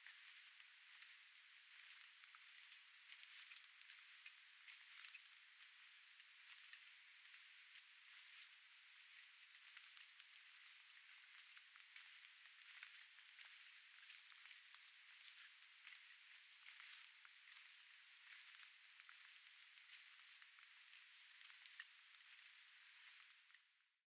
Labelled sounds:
Ferruginous Flycatcher (Muscicapa ferruginea)
- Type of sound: call